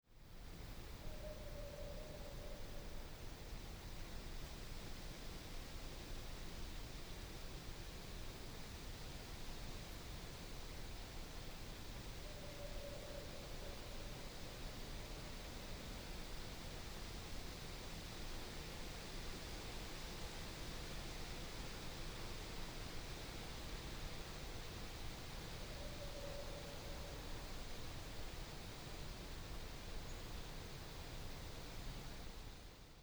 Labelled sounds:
Barred Owl (Strix varia)
- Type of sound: call
- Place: Seney National Wildlife Refuge (near Germfask), Schoolcraft County, Michigan, United States
- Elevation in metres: 220
- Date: 2018-08-14 05:00
- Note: Can anyone help me identify this owl? Thanks